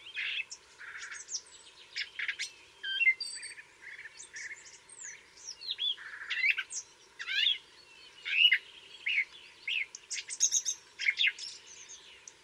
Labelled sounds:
Song Thrush (Turdus philomelos)